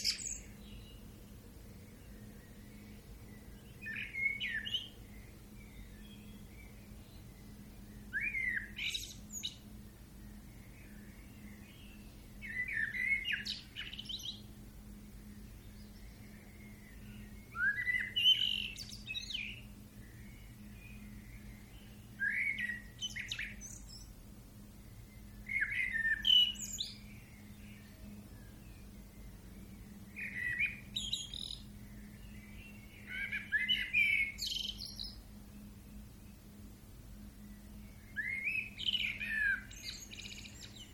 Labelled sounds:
Common Blackbird (Turdus merula)
- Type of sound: song